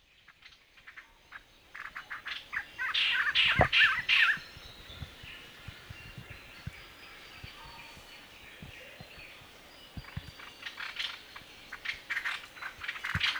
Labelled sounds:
Placid Greenbul (Phyllastrephus placidus)
- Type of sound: call, duet, song
- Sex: female, male
- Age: adult
- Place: Kiega Hill, Kenya
- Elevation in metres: 1430
- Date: 2021-11-07 07:30